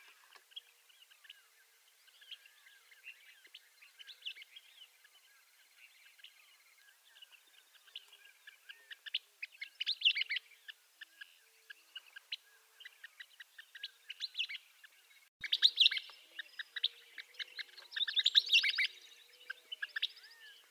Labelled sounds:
Western Kingbird (Tyrannus verticalis)
- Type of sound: dawn song